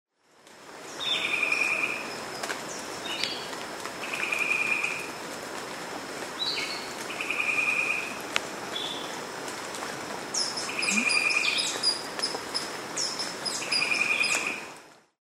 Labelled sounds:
White-crowned Tapaculo (Scytalopus atratus)
- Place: V/Campucana Mocoa, Putumayo, Colombia
- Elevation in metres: 1100
- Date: 2021-12-18 15:00